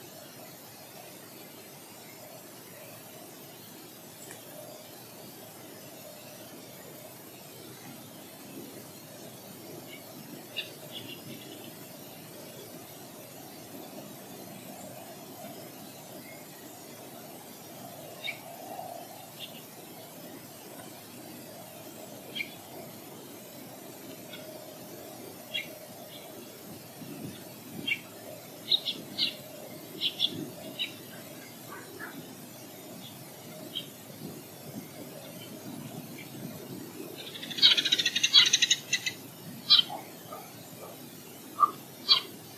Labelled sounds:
Eurasian Tree Sparrow (Passer montanus)